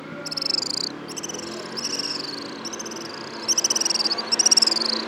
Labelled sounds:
House Swift (Apus nipalensis)
- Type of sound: call
- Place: Jiji Wuchang Temple, Taiwan
- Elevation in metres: 240
- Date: 2020-10-20 17:30